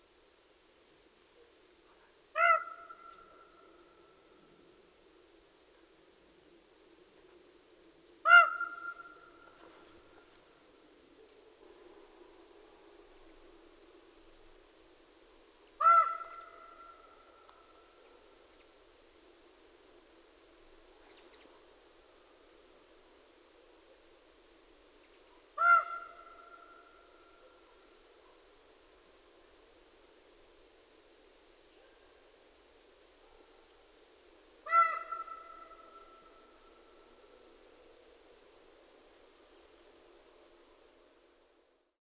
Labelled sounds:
Northern Raven (Corvus corax)
- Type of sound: begging call